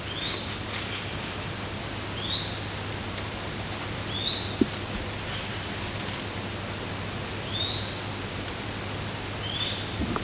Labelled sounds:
Grey-crowned Flatbill (Tolmomyias poliocephalus)
- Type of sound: song
- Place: Cocha Cashu Biological Station, Manu National Park, Peru
- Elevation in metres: 300
- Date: 2001-08-17
- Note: This was either embarrassingly misidentified as Myiopagis gaimardii on my first trip to Peru, or wrongly assigned as such by the research assistant who digitised our audio tapes on the basis of spoken announcements after long cuts (and sometimes chose wrong sections of sound). Either way, it is clearly not Myiopagis and easily assigned to Tolmomyias. I think Dan Lane is correct in identifying it as T. poliocephalus. Habitat: Evergreen lowland forest, Flood plain forest. Ref: CC3A94